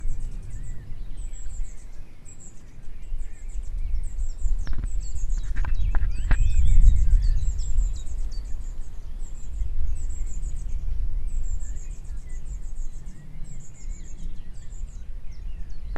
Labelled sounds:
Long-tailed Tit (Aegithalos caudatus)
- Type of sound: song
- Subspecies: europaeus
- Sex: male
- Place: Municipality of Bela Palanka (near Gradište), Pirotski Okrug, Serbia
- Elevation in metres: 600
- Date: 2018-05-11 07:30
- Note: 6 juv and 2 ad in the family